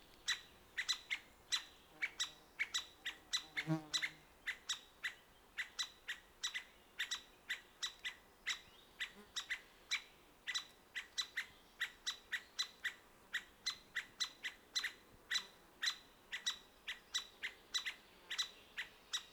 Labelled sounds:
Eurasian Three-toed Woodpecker (Picoides tridactylus)
- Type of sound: begging call, call
- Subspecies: alpinus
- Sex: female
- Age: juvenile
- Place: Štós, Košice Region, Slovakia
- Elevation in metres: 950
- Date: 2016-06-23 16:30
- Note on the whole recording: Two birds calling. A juvenile male from a nest hole in a dead fir tree in a mature mixed forest, 2m above ground level, and an adult female. The female perched nearby and called to try to entice the well-grown juvenile (the last of the brood in the cavity) to leave. Indeed, upon returning the next day the chick had indeed fledged